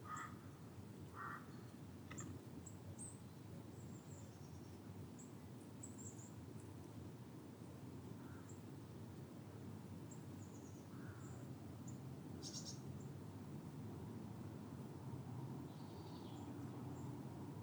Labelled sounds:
Eurasian Blue Tit (Cyanistes caeruleus)
- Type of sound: call